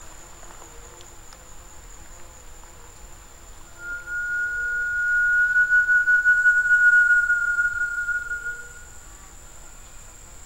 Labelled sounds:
Brazilian Tinamou (Crypturellus strigulosus)
- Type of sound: song
- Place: Carajás, Airport area, Pará, Brazil
- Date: 2005-01-09 17:00
- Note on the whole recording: ID certainty 100%. (Archiv. tape 351 side A track 11 seq. A)